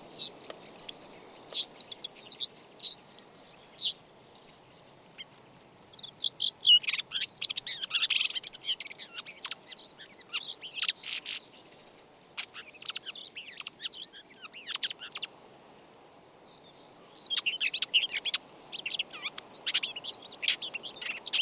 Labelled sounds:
Red-backed Shrike (Lanius collurio)